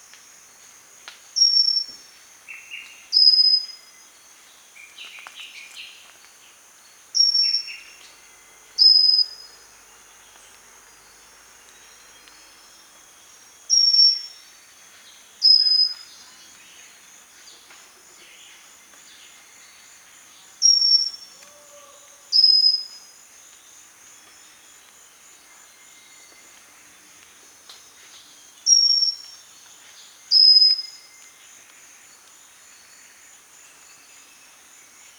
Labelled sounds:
Pygmy Cupwing (Pnoepyga pusilla)
- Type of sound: song